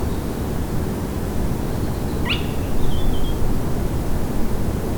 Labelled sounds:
Spotted Crake (Porzana porzana)
- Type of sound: flight call
- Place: Amersfoort, Amersfoort, Utrecht, Netherlands
- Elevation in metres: 10
- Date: 2019-04-01 05:15